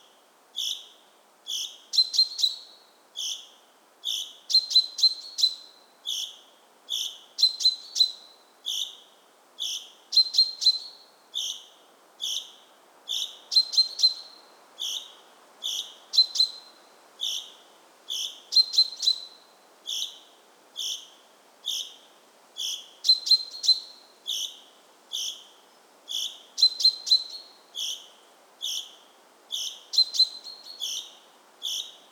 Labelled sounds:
Common Chaffinch (Fringilla coelebs)